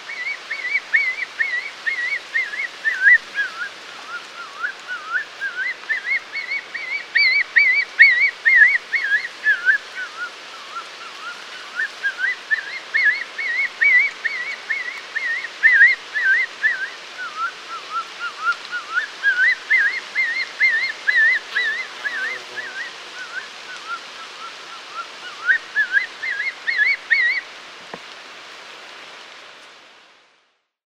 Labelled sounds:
Crowned Eagle (Stephanoaetus coronatus)
- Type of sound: song